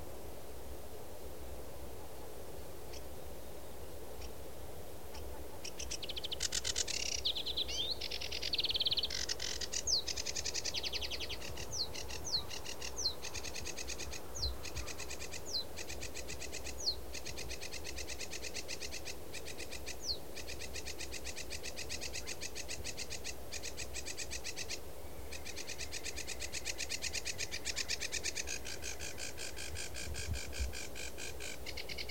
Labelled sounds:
Sedge Warbler (Acrocephalus schoenobaenus)
- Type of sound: song